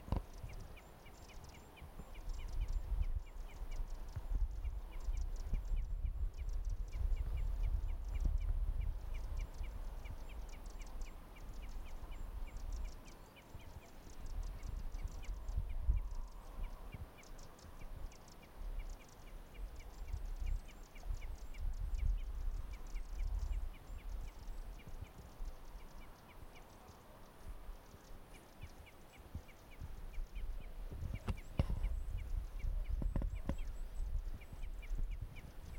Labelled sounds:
Red Crossbill (Loxia curvirostra)
- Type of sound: call
- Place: County Donegal, County Donegal, Ireland
- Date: 2016-11-23